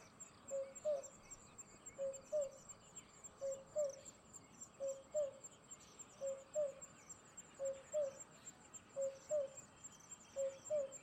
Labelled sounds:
African Cuckoo (Cuculus gularis)
- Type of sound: song